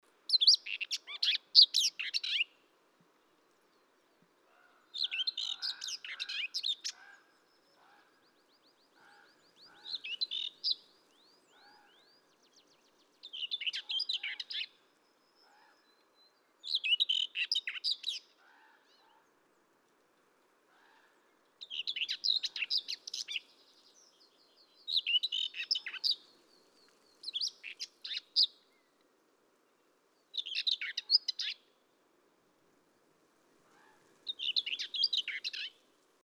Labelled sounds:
Common Whitethroat (Curruca communis)
- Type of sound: song
- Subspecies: rubicola
- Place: near Tsetserleg, Mongolia
- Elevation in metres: 2100
- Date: 2013-06-07 07:25